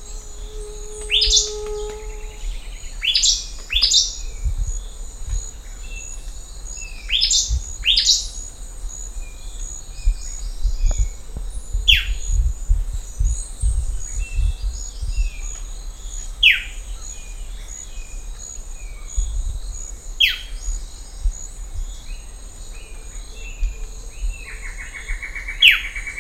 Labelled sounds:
Riverside Wren (Cantorchilus semibadius)
- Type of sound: song